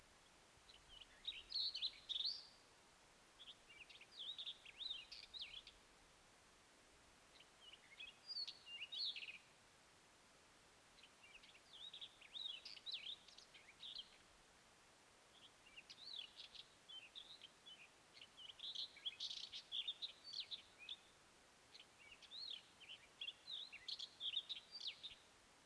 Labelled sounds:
Black Wheatear (Oenanthe leucura)
- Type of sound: song
- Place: Province de Boulemane, Fès-Meknès, Morocco
- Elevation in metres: 1200
- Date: 2018-07-01 09:30